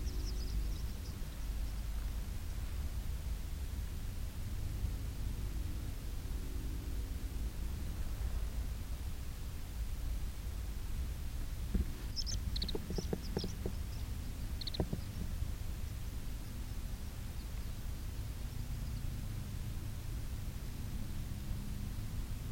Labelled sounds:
Horned Lark (Eremophila alpestris)
- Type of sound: call